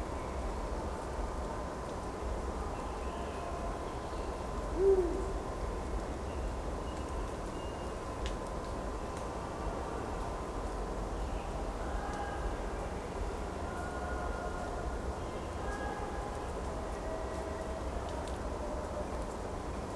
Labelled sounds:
Ural Owl (Strix uralensis)